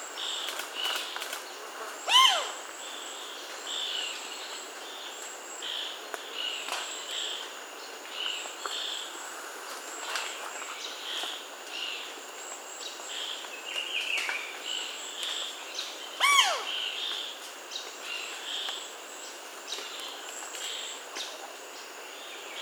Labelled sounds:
Guianan Cock-of-the-rock (Rupicola rupicola)
- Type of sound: call